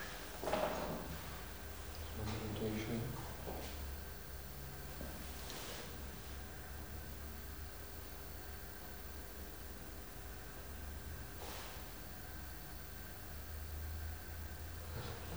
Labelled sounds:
Eurasian meadow katydid (Conocephalus dorsalis)
- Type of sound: calling song
- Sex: male
- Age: adult
- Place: Rheinland-Pfalz, Rodenbacher Bruch, Germany
- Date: 1980-08-18
- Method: studio recording
- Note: Filename: codo8002_125.wav; light: position-detection lamp; tape no.: R80-5; oder CH0952